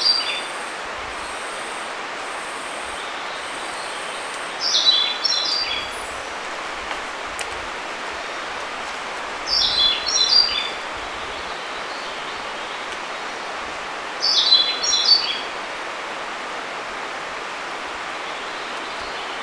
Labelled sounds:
Black-headed Nightingale-Thrush (Catharus mexicanus)
- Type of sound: song